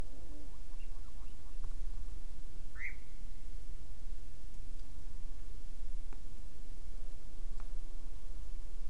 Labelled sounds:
European Nightjar (Caprimulgus europaeus)
- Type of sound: call, flight call
- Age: adult
- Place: Bishops Wood, near Chipnall, Shropshire/Staffordshire, England, United Kingdom
- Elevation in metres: 140
- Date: 2020-06-09 23:00
- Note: Unusual call type, flight call and wing clap. Presumed male